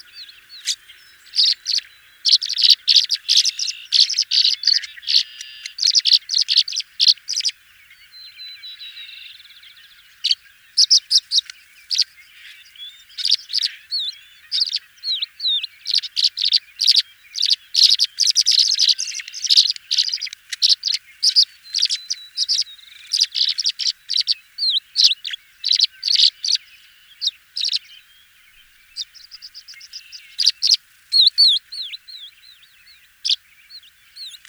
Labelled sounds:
Tree Swallow (Tachycineta bicolor)
- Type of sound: song